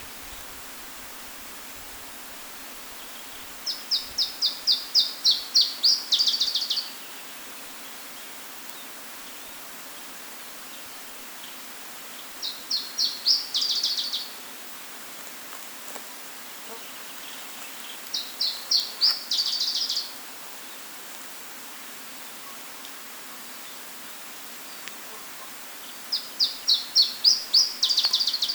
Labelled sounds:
Iberian Chiffchaff (Phylloscopus ibericus)
- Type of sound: song